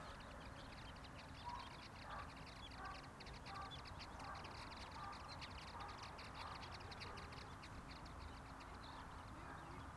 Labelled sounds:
Common Linnet (Linaria cannabina)
- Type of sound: call, flight call
- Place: Gmina Rydzyna (near Dąbcze), leszczyński, Wielkopolskie, Poland
- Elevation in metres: 90
- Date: 2020-09-21 18:00
- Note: Small water reservoir (ca 40 ha.) with muddy banks. Flock ca. 30 birds foraging on sandy beach. Recorder Zoom H1N